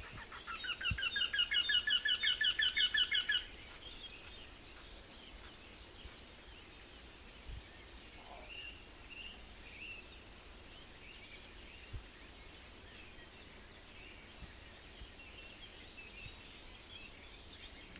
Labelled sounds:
Eurasian Wryneck (Jynx torquilla)
- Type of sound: song